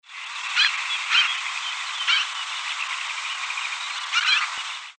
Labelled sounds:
Yellow-billed Cardinal (Paroaria capitata)
- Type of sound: call
- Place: Otamendi, Campana, Buenos Aires, Argentina
- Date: 2001-11-22